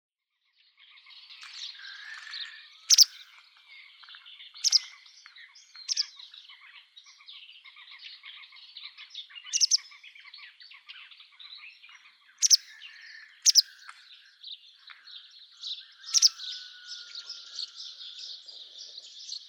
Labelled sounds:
White Wagtail (Motacilla alba)
- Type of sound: call
- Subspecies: personata
- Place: Zhangyzkuduk, Akmola, Kazakhstan
- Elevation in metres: 350
- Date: 2013-06-18 13:20
- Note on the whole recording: Overtuned